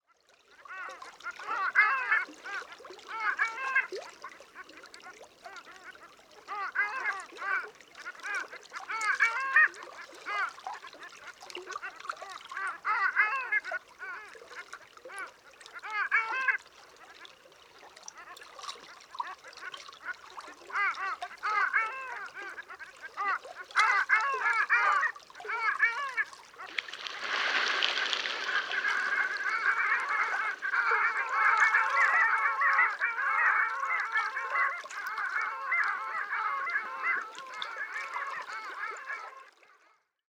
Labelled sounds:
Long-tailed Duck (Clangula hyemalis)
- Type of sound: call
- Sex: male
- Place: Hornö, Mörkö, Södermanland, Sweden
- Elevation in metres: 0
- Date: 2023-01-21 14:45
- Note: SNR: 39 dB(ISO/ITU) Recorded: General observations: A bay in an archipelago. Fifteen male and seven female Long-tailed Ducks swim and dive fifty meters from the shore while calling. Suddenly they all lift and fly away. A White-tailed Eagle, Haliaeetus albicilla, is seen some seconds later flying by. Temperature: -2°C/28.4°F. Northerly light breeze. Water lapping noisily against the shore where the recordist stands. Sound classification and rendering: Cramp, S. and Simmons, K. E. L. (ed.) (1977) The Birds of the Western Palearctic, Volume 1: Ostrich to Ducks. Oxford University Press, Oxford